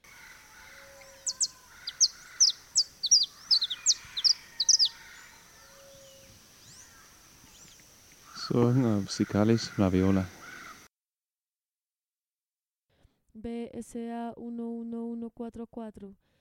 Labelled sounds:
Saffron Finch (Sicalis flaveola)
- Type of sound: song
- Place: Meta, Guamal, Hacienda Mozambique, Colombia
- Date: 1994-09-20